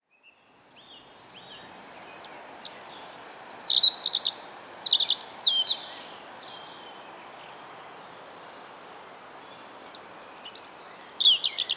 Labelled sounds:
European Robin (Erithacus rubecula)
- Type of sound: song
- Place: Naturpark Stromberg-Heuchelberg, Baden-Württemberg, Germany
- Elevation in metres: 280
- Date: 2016-05-14 11:00